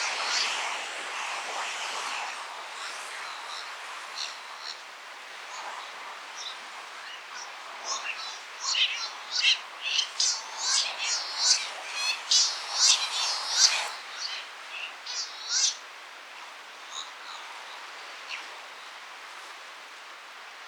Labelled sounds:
Scopoli's Shearwater (Calonectris diomedea)